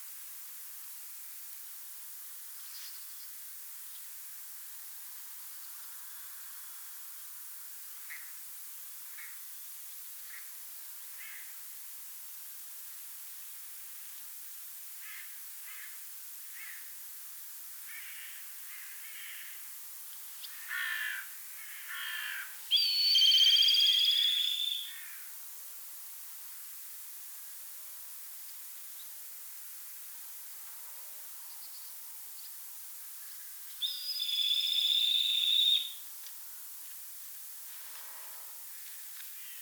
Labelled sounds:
Black Kite (Milvus migrans)